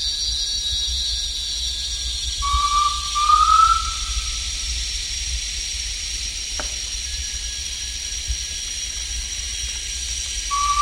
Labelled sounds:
Bornean Peacock-Pheasant (Polyplectron schleiermacheri)
- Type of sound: song